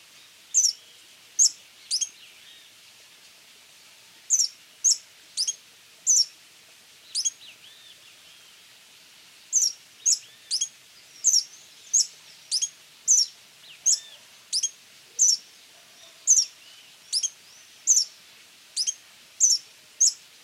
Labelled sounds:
Scale-throated Hermit (Phaethornis eurynome)
- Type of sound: song